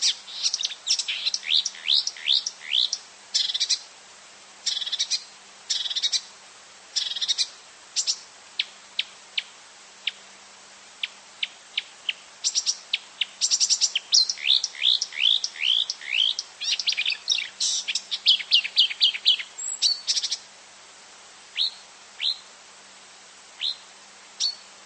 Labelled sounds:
Marsh Warbler (Acrocephalus palustris)
- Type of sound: song